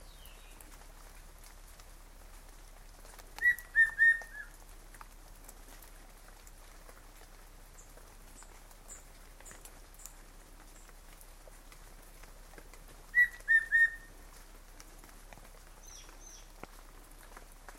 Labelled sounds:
Bay Antpitta (Grallaria capitalis)
- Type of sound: song
- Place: below Carpish Tunnel track, Huanuco, Peru
- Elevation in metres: 2675
- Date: 2011-04-07 17:31
- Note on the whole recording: After playback. Distance to mic. 6m, bird seen. Singing from ground